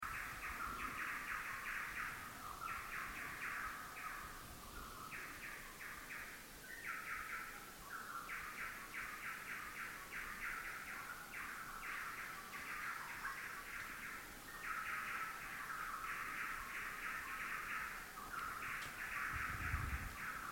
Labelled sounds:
Chowchilla (Orthonyx spaldingii)
- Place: Mt. Lewis, Julatten, Queensland, Australia
- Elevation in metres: 1000
- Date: 2021-04-08 11:00
- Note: A small flock of birds calling in the rainforest in the distance